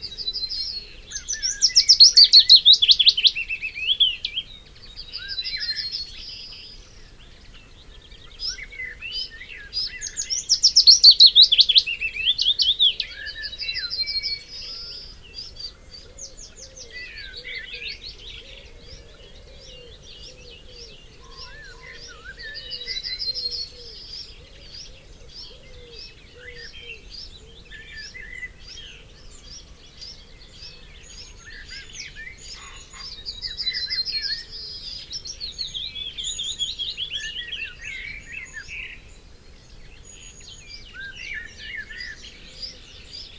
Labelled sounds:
Willow Warbler (Phylloscopus trochilus)